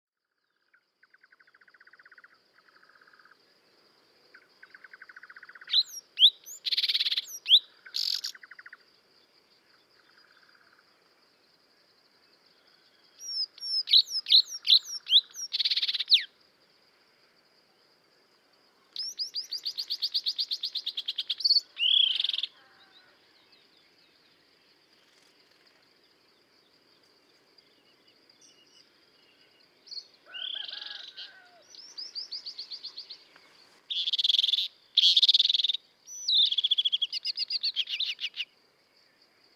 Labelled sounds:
Littoral Rock Thrush (Monticola imerina)
- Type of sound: song
- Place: Anakao Ocean Lodge, Madagascar
- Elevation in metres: 10
- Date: 2015-11-07 04:39